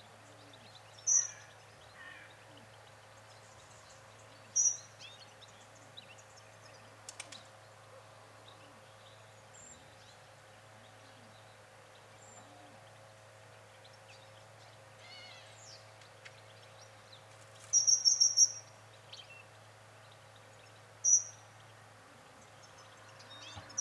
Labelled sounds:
Dunnock (Prunella modularis)
- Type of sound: call